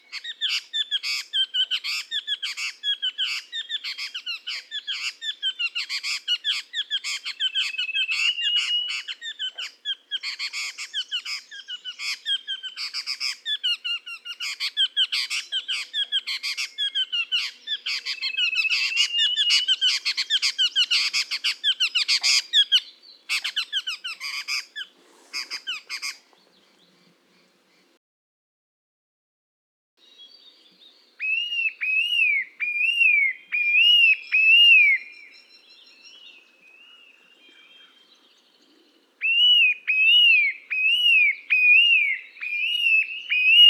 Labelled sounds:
Chinese Babax (Pterorhinus lanceolatus)
- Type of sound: call
- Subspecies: lanceolatus
- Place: Hu Ping Shan NNR, Hunan province, China
- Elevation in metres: 1830
- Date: 2017-05-31 16:30
- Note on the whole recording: Edge of evergreen broadleaf secondary woodland. Normalised, 8dB NR